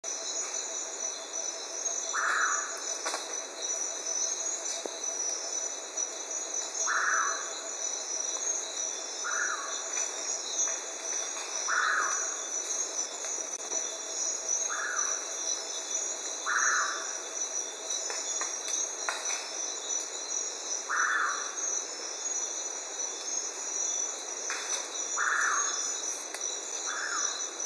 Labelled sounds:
Ocellated Poorwill (Nyctiphrynus ocellatus)
- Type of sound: call
- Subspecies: ocellatus
- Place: Caseara, State of Tocantins, Brazil
- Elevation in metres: 180
- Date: 2018-11-26 05:30
- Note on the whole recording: terra firme/semideciduous forest.more distant calls are from playback